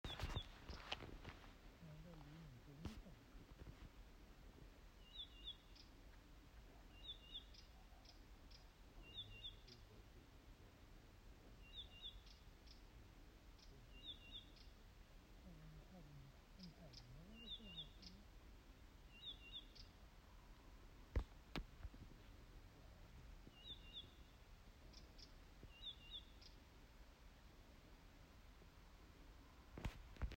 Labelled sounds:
Blyth's Reed Warbler (Acrocephalus dumetorum)
- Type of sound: song
- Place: Brog (near Brok), Tjörn Municipality, Västra Götalands län, Sweden
- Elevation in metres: 150
- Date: 2021-06-06 23:42